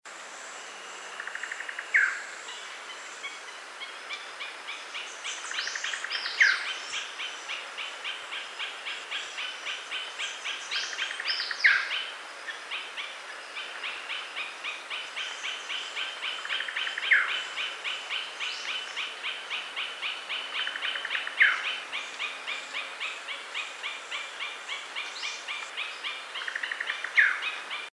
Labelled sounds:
Blue-backed Manakin (Chiroxiphia pareola)
- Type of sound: call
- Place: Serra do Quengo, Usina Frei Caneca, Jaqueira, Pernambuco, Brazil
- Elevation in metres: 750
- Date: 2003-10-03 11:16
- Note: DCB 458-14a